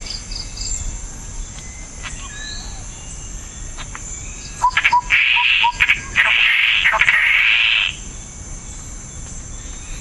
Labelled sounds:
Fluffy-backed Tit-Babbler (Macronus ptilosus)
- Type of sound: Song
- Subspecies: ptilosus
- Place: Johor, Panti Forest Reserve, Ridge Trail, Malaysia
- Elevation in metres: 30
- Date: 2011-05-01